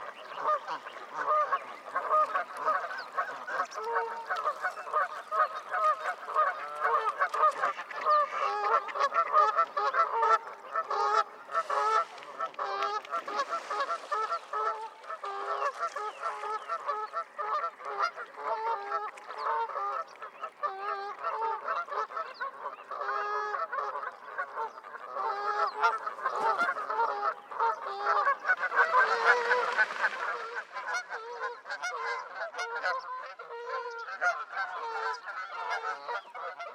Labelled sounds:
Canada Goose (Branta canadensis)
- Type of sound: call